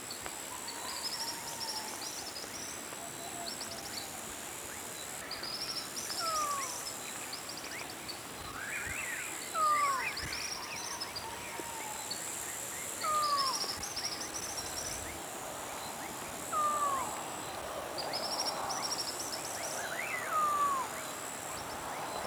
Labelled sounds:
Collared Forest Falcon (Micrastur semitorquatus)
- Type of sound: song